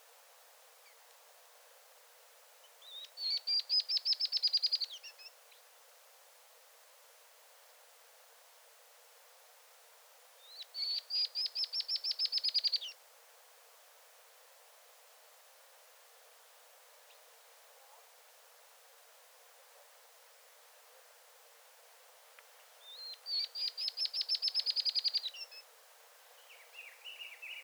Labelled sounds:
Itatiaia Spinetail (Asthenes moreirae)
- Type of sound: song